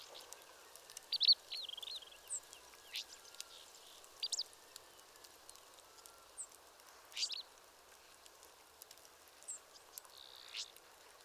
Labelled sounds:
Buff-breasted Flycatcher (Empidonax fulvifrons)
- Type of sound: call, song
- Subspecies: rubicundus
- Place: Parque Estatal Sierra Morelos, Toluca de Lerdo, Toluca, Estado de México, Mexico
- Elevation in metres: 2700
- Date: 2022-05-12 10:03
- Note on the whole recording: wildtronics mono amplified Tascam Dr05 The high pitch calls are from Savannah's Sparrow. but there are something in BG looking as White-throated Flycatcher, but not quite the same